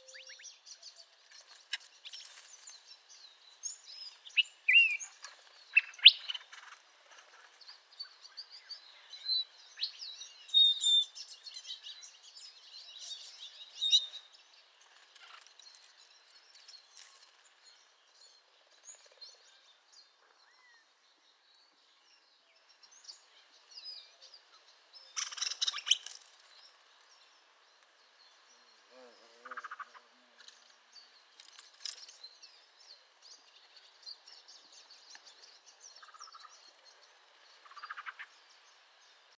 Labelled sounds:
Curve-billed Thrasher (Toxostoma curvirostre)